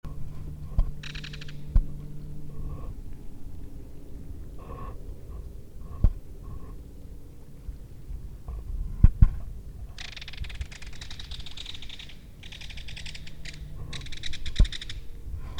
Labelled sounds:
Belted Kingfisher (Megaceryle alcyon)
- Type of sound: call
- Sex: male, uncertain
- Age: adult
- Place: Wenden, La Paz County, Arizona, United States
- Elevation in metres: 340
- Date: 2018-11-04 10:30
- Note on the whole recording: I was kayaking and recording aquatic birds. I came into a cove where two Kingfishers were calling to each other but keeping a bit of distance from each other. I only saw one adult male but never saw the sex of the second bird. They were perched upon cattail reeds and small trees on edge of water. The cove that we were in was fairly large. Not sure if the birds were staking out territory or what. Audio was not altered